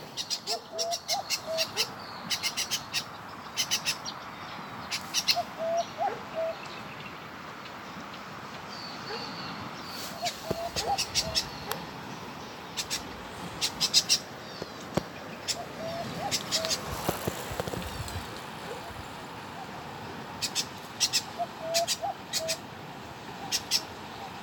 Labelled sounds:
Brown Honeyeater (Lichmera indistincta)
- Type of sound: call
- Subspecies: indistincta
- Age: adult
- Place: Nightcliff, Darwin Municipality, Northern Territory, Australia
- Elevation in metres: 10
- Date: 2021-11-22 06:03
- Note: common vocalisation of pre-dawn and early dawn made by foraging birds; typically made by a single bird in close proximity of congeners who remain silent